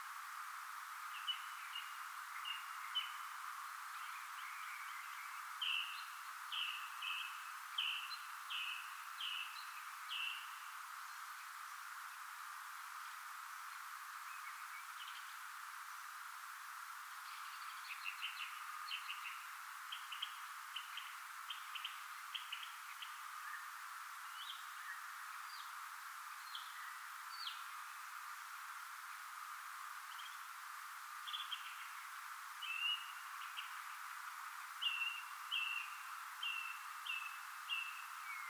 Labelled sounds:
Song Thrush (Turdus philomelos)
- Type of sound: song